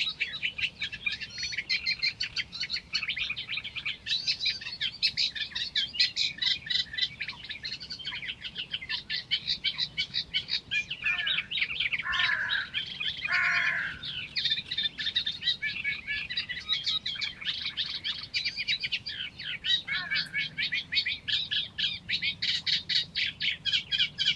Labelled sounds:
Eurasian Reed Warbler (Acrocephalus scirpaceus)
- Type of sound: song